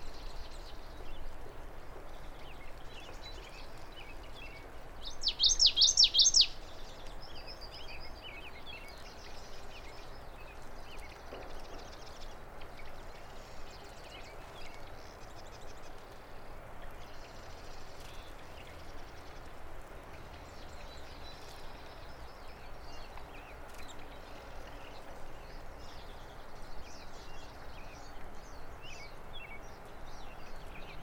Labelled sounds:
Common Yellowthroat (Geothlypis trichas)
- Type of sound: song